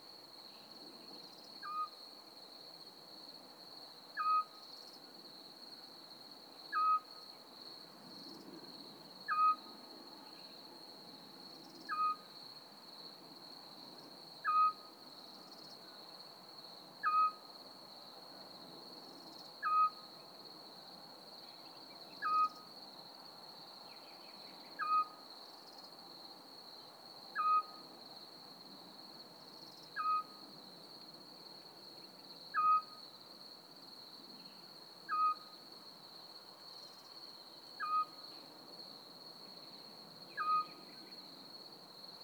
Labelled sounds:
Eurasian Scops Owl (Otus scops)
- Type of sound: song
- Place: Primorsko North, Bulgaria
- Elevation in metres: 80
- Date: 2022-05-11 20:59